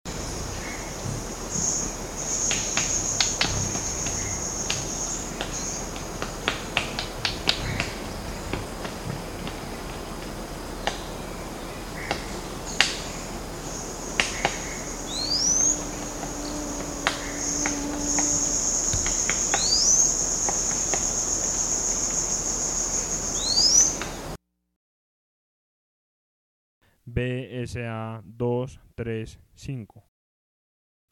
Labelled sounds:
Blue-rumped Manakin (Lepidothrix isidorei)